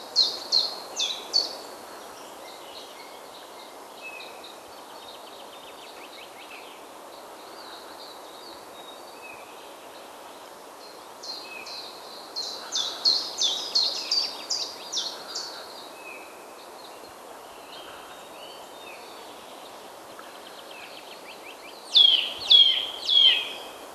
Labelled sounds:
Eurasian Nuthatch (Sitta europaea)
- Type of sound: song